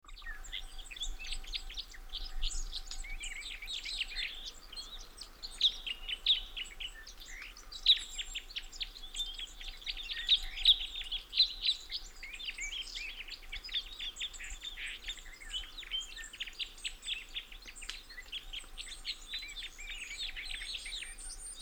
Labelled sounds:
Red Crossbill (Loxia curvirostra)
- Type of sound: call, flight call, song
- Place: Mława (near Mlawa), Mława County, Masovian Voivodeship, Poland
- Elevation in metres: 160
- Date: 2017-01-15 11:00
- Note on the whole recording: Adult male singing. The flock of 28 birds